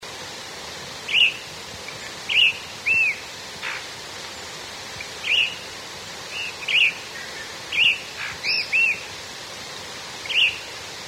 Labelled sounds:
Chilean Elaenia (Elaenia chilensis)
- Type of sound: dawn song
- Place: Santa Cruz: Parque Nacional Los Glaciares, Lago Roca, Argentina
- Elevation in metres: 240
- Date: 1984-02-09
- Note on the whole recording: Transition between dry grassland and Nothofagus forest